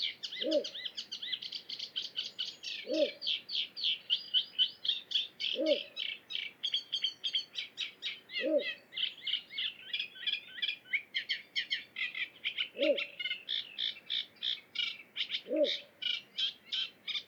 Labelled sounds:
Little Bittern (Ixobrychus minutus)
- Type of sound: song